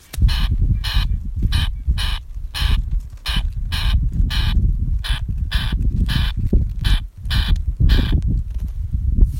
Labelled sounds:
Wilson's Storm Petrel (Oceanites oceanicus)
- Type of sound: call, nocturnal flight call
- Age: adult
- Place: Cochon, France
- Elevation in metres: 50
- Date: 2020-01-24 21:30
- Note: Calling on nest. Calls similarly when flying. No filter used